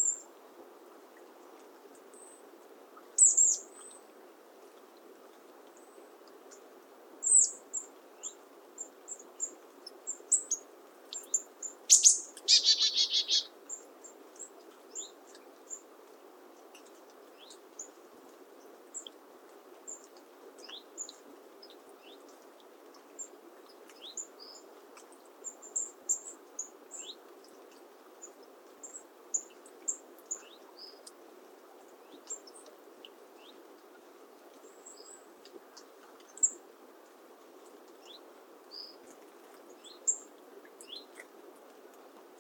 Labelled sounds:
Common Firecrest (Regulus ignicapilla)